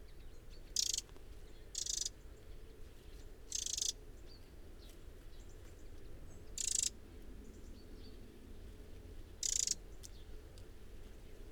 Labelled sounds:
Eurasian Wren (Troglodytes troglodytes)
- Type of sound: call